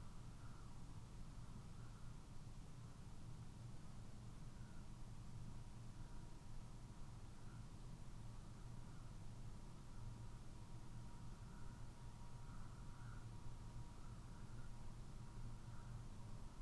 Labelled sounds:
Tawny Owl (Strix aluco)
- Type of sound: call